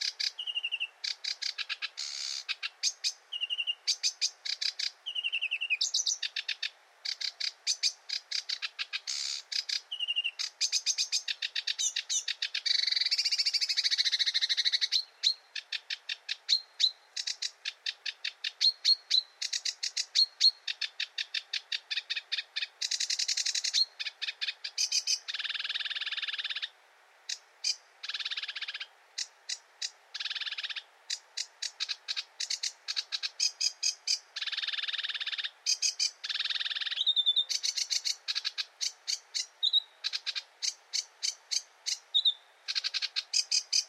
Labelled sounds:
Sedge Warbler (Acrocephalus schoenobaenus)
- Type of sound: song